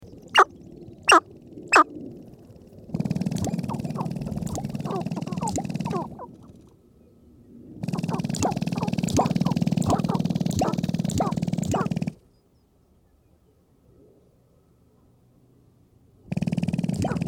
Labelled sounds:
Sharp-tailed Grouse (Tympanuchus phasianellus)
- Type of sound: song
- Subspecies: columbianus
- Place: Trapper Mine, Moffat Co., Colorado, United States
- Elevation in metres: 1900
- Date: 2013-04-30 07:00
- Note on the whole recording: natural vocalizations; lekking displays from a few of 30+ birds on a bare hilltop in fairly open, grassy hills surrounded by scrub oak. This recording is from a microphone left on the lek for the whole morning display, and is a continuation of XC133284